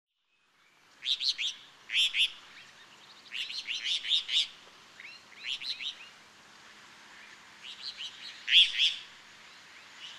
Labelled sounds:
Yellow-billed Shrike (Corvinella corvina)
- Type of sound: call
- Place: Janjanbureh, Janjanbureh, Central River, Gambia
- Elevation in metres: 10
- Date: 2018-06-23 10:00